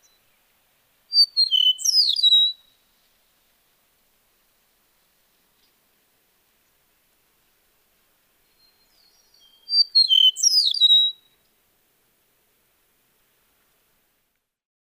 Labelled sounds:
Eastern Meadowlark (Sturnella magna)
- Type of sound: song